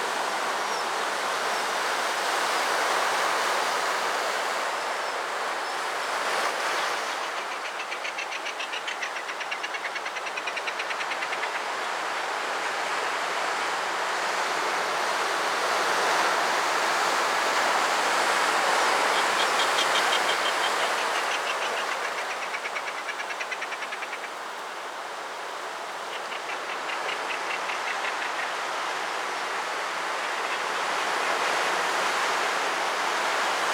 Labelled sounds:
Inca Tern (Larosterna inca)
- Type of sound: song